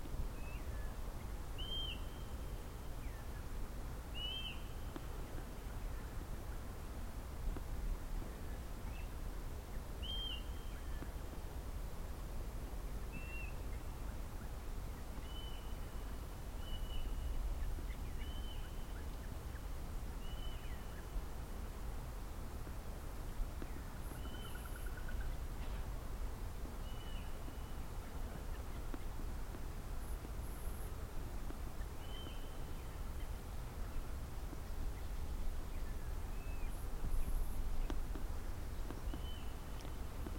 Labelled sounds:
Streak-throated Bush Tyrant (Myiotheretes striaticollis)